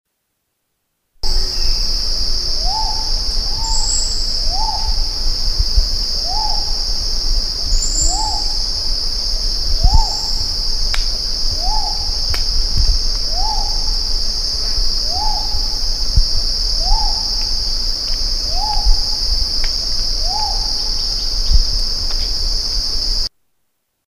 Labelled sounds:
Sultan's Cuckoo-Dove (Macropygia doreya)
- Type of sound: song
- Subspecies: albicapilla
- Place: West Peleng, Banggai Islands, off Sulawesi, Indonesia
- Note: Recorded in January 2010, James Eaton